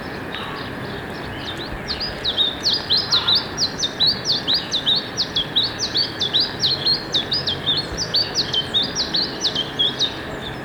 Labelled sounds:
Common Chiffchaff (Phylloscopus collybita)